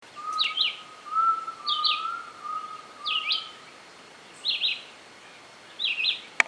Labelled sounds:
Chivi Vireo (Vireo chivi)
- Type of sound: metros song
- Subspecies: chivi
- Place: Porto Estrela, Mato Grosso Aproximadamente, Brazil
- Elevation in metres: 240
- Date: 2017-09-03 07:00